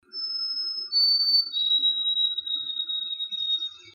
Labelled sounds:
White-throated Sparrow (Zonotrichia albicollis)
- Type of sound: song
- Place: 122 Street & 111 Avenue (near Edmonton), Division No. 11, Alberta, Canada
- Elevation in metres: 650
- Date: 2016-06-01 03:30
- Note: Note filtering Treed neighbourhood Bird not seen